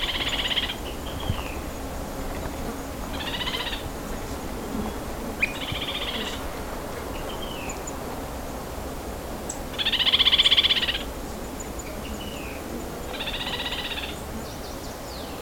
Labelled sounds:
Suiriri Flycatcher (Suiriri suiriri)
- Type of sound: song